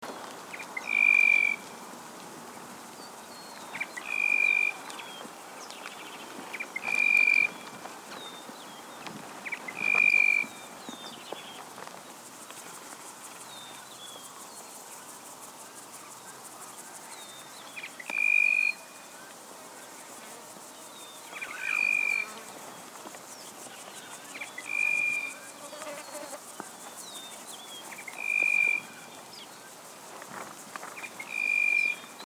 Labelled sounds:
Brubru (Nilaus afer)
- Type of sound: song
- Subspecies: brubru
- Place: Benfontijn Gamereserve, Lejweleputswa, Free State, South Africa
- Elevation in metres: 1200
- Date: 2013-02-05